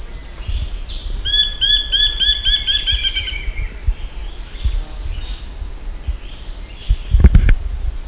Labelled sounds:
Rufous Woodpecker (Micropternus brachyurus)
- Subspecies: badius